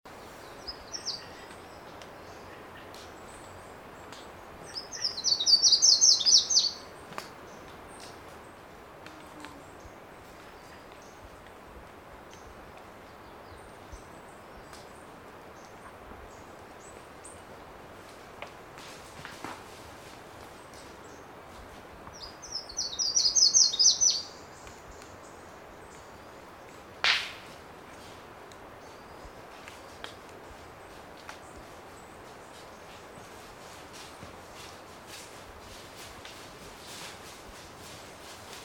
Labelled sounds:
Slate-throated Whitestart (Myioborus miniatus)
- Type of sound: song
- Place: Bosque Cachil, Peru
- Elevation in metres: 2500
- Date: 2010-07-14 07:55